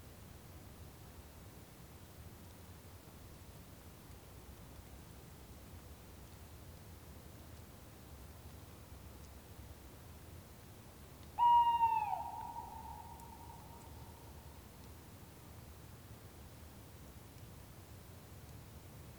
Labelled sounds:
Tawny Owl (Strix aluco)